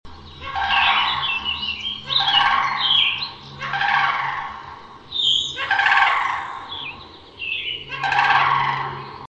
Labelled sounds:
Sandhill Crane (Antigone canadensis)
- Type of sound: call
- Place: White River Wildlife Area, WI, United States
- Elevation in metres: 250
- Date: 2005-05-16